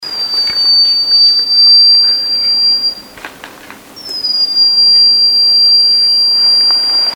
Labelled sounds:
Black-throated Robin (Plesiodryas albonotata)
- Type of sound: song
- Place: Kumul Lodge, Enga province, Papua New Guinea
- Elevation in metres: 2600
- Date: 2008-09-16 12:20